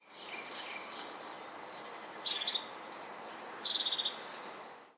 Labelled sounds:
European Crested Tit (Lophophanes cristatus)
- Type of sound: song
- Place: Montpellier, Hérault, Languedoc-Roussillon, France
- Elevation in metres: 50
- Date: 2020-04-12 06:00
- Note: Noise Reduction only